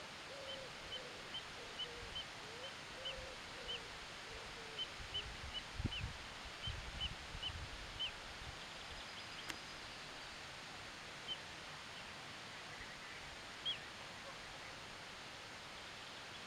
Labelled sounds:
Little Ringed Plover (Charadrius dubius)
- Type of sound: call